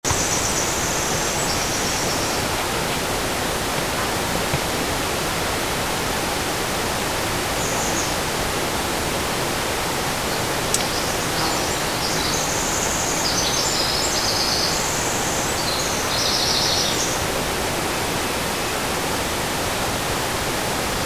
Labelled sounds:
Pacific Wren (Troglodytes pacificus)
- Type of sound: song
- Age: adult
- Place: Kitimat-Stikine B (near Two Mile), Kitimat-Stikine, British Columbia, Canada
- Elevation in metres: 480
- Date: 2016-05-01 17:53
- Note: Recording was normalized. Habitat: Western Redcedar-Western Hemlock forest with some deciduous trees. The recording location was in a narrow valley at the south-western base of Nine Mile Mountain. Merlin Sound ID indicates Pacific Wren after background noise was removed using the Switch app. What is more, Dr. J. Cooper recognized the wren by ear